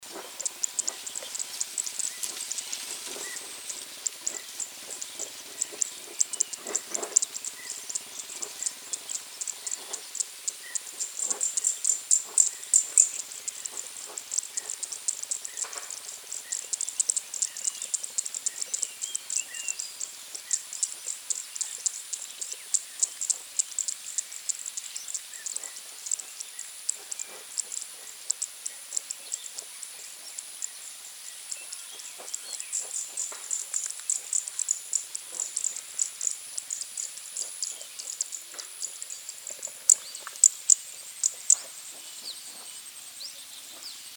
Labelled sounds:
Zitting Cisticola (Cisticola juncidis)
- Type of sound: song
- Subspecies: malaya
- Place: Bawolato, Nias Regency, North Sumatra, Indonesia
- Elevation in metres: 10
- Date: 2019-08-29 11:11